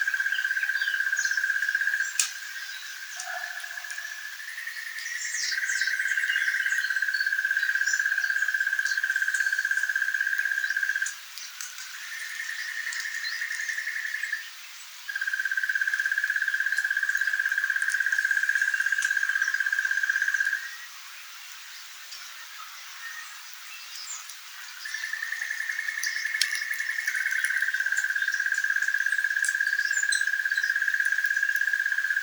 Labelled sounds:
Crested Barbet (Trachyphonus vaillantii)
- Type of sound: song
- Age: adult
- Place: Mtubatuba (near Saint Lucia), North Uthungulu, KwaZulu-Natal, South Africa
- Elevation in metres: 20
- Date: 2019-08-16 09:00
- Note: Highpass Filter (1500HzHz; 24db) and amplified (-0.3Hz); Bird(s) where still in an urban area but thick coastal forest nearby